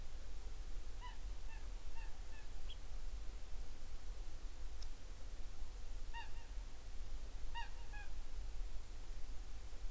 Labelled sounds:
Eurasian Coot (Fulica atra)
- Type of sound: nocturnal flight call
- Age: adult
- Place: Kristinelund, Mörbylånga Municipality, Kalmar län, Sweden
- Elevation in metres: 20
- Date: 2022-05-16 02:18